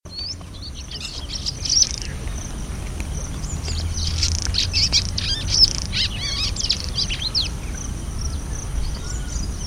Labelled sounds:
Wire-tailed Swallow (Hirundo smithii)
- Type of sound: song
- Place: Manipal, India
- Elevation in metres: 100
- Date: 2012-09-23 09:00